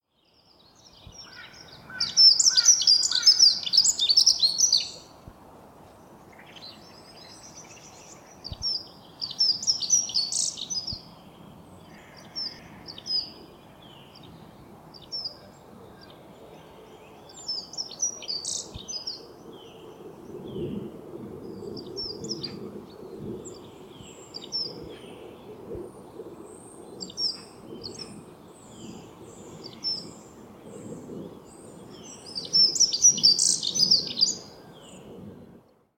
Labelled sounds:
Dunnock (Prunella modularis)
- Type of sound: song
- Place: Rue Eigenhuis, Belgium
- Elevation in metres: 90
- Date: 2015-03-15 07:30